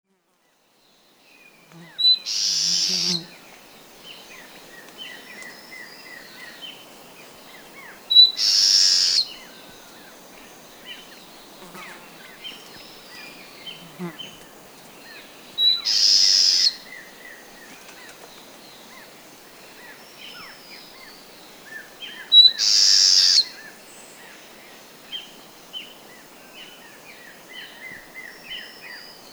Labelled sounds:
Ochre-rumped Antbird (Drymophila ochropyga)
- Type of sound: canto
- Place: Parque Estadual de Intervales, Brazil
- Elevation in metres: 950
- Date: 2018-01-25 07:30
- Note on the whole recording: Casal visualizado. "Dueto" em apenas um momento da gravação